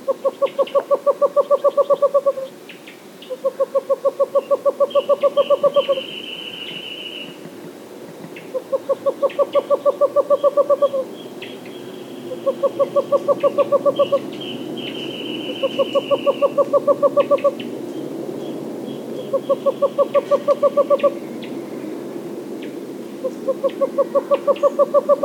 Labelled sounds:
Western Screech Owl (Megascops kennicottii)